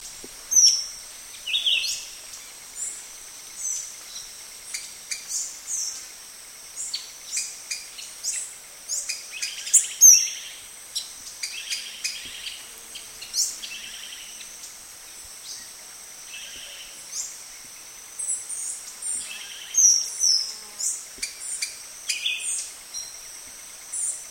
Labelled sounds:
Blue-backed Tanager (Cyanicterus cyanicterus)
- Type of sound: song
- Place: Kourou, piste de la Montagne Plomb, French Guiana
- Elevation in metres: 10
- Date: 2018-10-14 11:30
- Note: Canopy flock